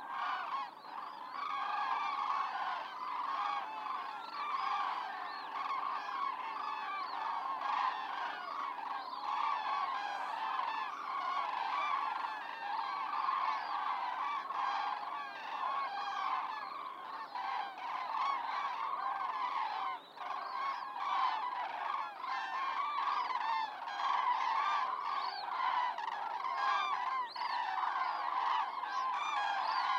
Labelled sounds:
Common Crane (Grus grus)